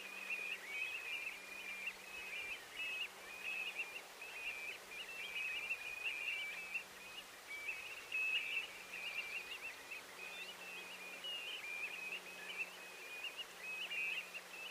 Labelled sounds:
Common Ringed Plover (Charadrius hiaticula)